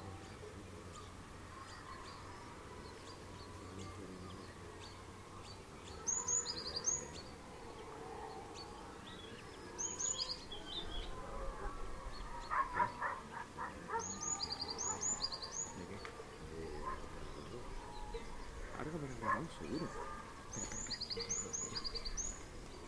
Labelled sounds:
Eurasian Blue Tit (Cyanistes caeruleus)